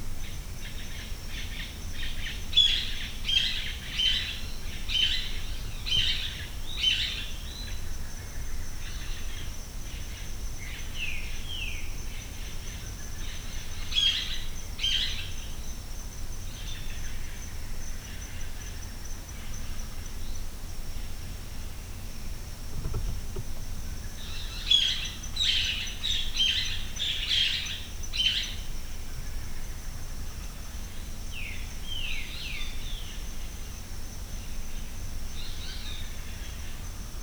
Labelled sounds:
Boat-billed Flycatcher (Megarynchus pitangua)